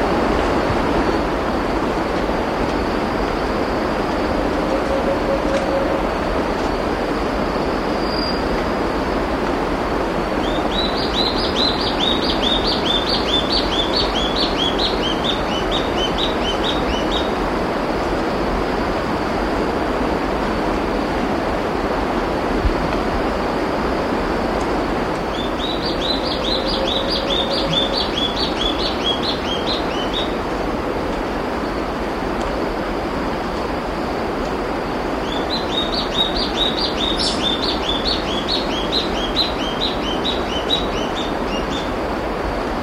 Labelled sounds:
Spot-backed Antbird (Hylophylax naevius)
- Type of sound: song